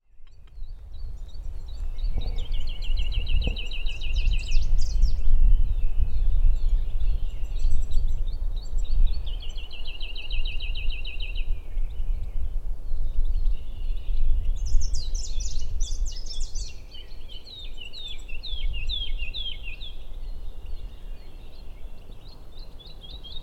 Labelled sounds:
Woodlark (Lullula arborea)
- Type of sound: song
- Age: adult
- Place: Zemo Teleti Hills, Georgia
- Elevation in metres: 900
- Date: 2022-04-30 07:30
- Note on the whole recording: Song from bird singing from perch on crown of tall open conifer on woodland/meadow edge. Also Green Warbler calling and singing